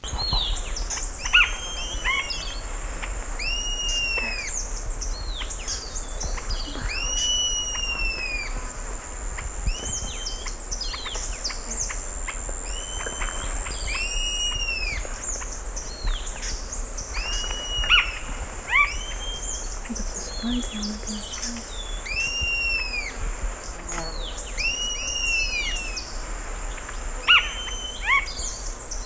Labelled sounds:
Plain-crowned Spinetail (Synallaxis gujanensis)
- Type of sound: song
- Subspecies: gujanensis
- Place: Rio Grande, Sierra de Imataca, Bolivar, Venezuela
- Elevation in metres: 320
- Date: 1994-07-15